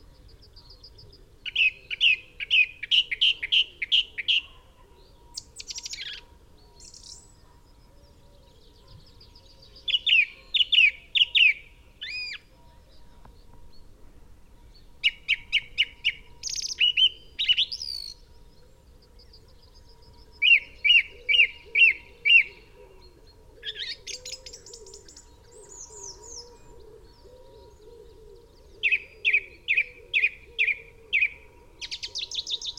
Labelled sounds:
Song Thrush (Turdus philomelos)
- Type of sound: song